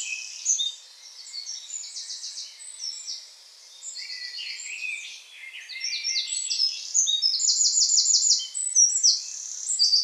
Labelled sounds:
Eurasian Wren (Troglodytes troglodytes)
- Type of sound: song